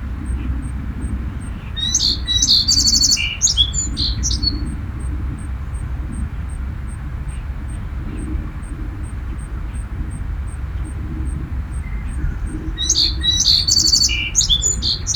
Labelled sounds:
Song Sparrow (Melospiza melodia)
- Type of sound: song